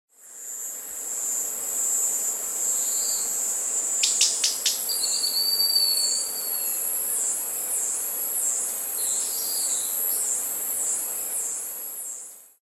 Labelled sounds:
Red-capped Manakin (Ceratopipra mentalis)
- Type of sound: call, song
- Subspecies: minor
- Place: Esmeraldas: Corriente Grande, Salto del Bravo, Río Bravo, Ecuador
- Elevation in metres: 240
- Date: 2001-03-20
- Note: Moore et al. 2013: Bird Sounds of Ecuador DVD Several males